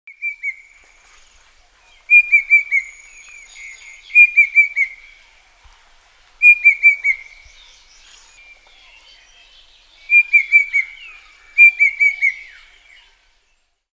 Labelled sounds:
Banded Bay Cuckoo (Cacomantis sonneratii)
- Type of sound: song
- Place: Tmat Boey, Preah Vihear Province, Cambodia
- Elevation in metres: 100
- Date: 2006-02-22